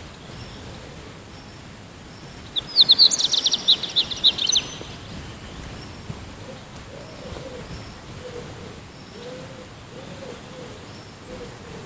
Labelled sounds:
Black Redstart (Phoenicurus ochruros)
- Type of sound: song